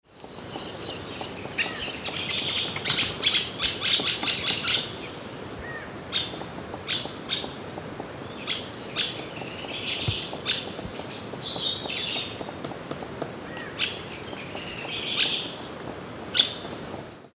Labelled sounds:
Dot-fronted Woodpecker (Veniliornis frontalis)
- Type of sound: single notes and chatter
- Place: Jujuy: PN Calilegua: Aguas Negras, Argentina
- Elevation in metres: 600
- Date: 2000-02-09 08:55
- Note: Tape ref. (A 516-518)